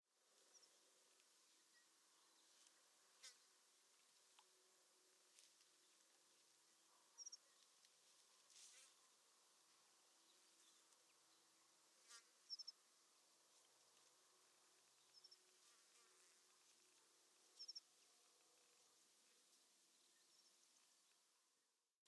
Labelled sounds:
Dunnock (Prunella modularis)
- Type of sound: flight call
- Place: Baix Camp (near Riudecols), Tarragona, Catalunya, Spain
- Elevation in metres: 320
- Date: 2020-10-31 11:00